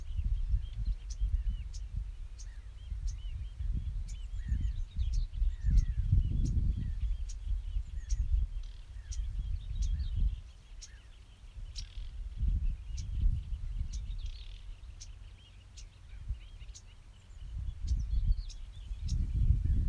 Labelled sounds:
Cetti's Warbler (Cettia cetti)
- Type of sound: begging call
- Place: Burnham Norton, Norfolk, England, United Kingdom
- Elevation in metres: 0
- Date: 2020-06-17 09:30